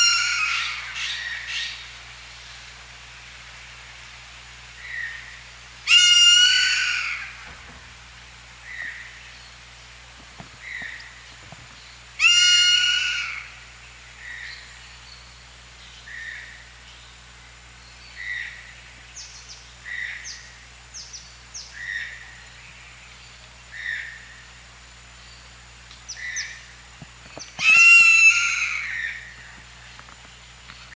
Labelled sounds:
Black Caracara (Daptrius ater)
- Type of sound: call